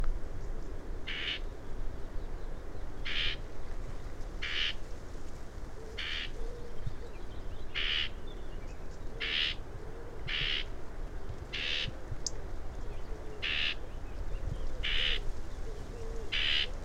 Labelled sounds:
Common Whitethroat (Curruca communis)
- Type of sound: alarm call, call
- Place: Ireland (near Buttevant), Cork, County Cork, Ireland
- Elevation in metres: 90
- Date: 2021-06-24 20:00